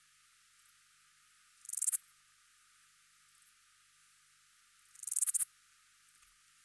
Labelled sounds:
Zapatero's Saddle Bush-cricket (Albarracinia zapaterii)
- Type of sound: calling song
- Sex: male
- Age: adult
- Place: Granada, Puerto de Pinar, Sierra e Segura, südöstl. Santiago de la Espada, Spain
- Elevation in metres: 1550
- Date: 1980-09-18 12:15
- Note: Filename: edza8025.wav; light: sun; tape no.: U20/80g; oder CH2025